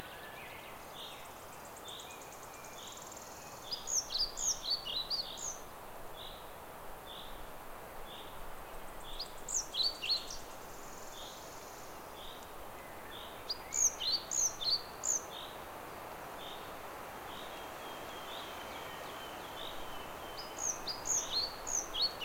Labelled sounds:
European Pied Flycatcher (Ficedula hypoleuca)
- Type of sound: song
- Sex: male
- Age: adult
- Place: Dubrava, Brescki rajon, Brest Region, Belarus
- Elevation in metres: 160
- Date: 2022-05-05 10:26